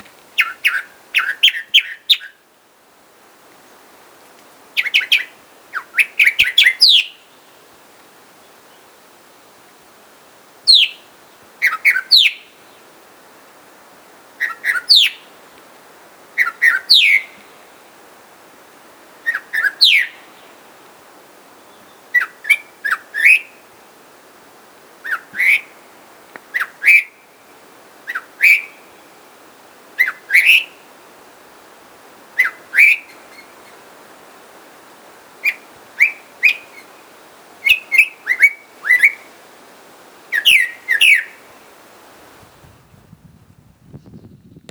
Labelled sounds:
Socorro Mockingbird (Mimus graysoni)
- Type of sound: song
- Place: Isla Socorro--Evermann huerta, Mexico
- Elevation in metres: 600
- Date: 2017-02-16 16:00
- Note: Recording unmodified